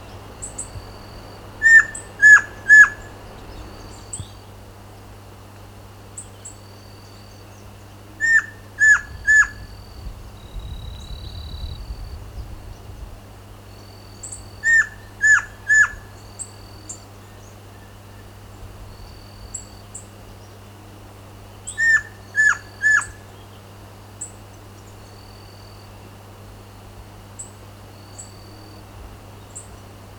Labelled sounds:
Red-and-white Antpitta (Grallaria erythroleuca)
- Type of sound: call
- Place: Paucartambo, Manu Road (c. 2500 m asl), Peru
- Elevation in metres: 2500
- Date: 2001-10-20
- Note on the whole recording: series of call/song notes. Habitat: Montane forest (>1000 m asl), Scrub. Ref: CR02A004